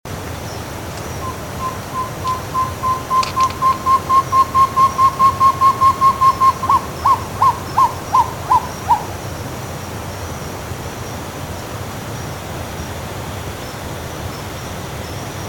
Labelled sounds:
Short-tailed Antthrush (Chamaeza campanisona)